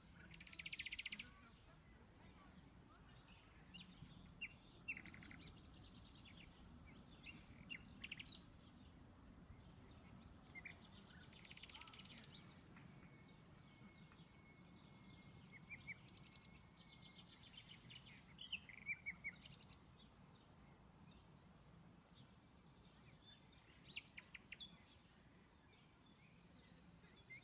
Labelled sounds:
Common Nightingale (Luscinia megarhynchos)
- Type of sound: song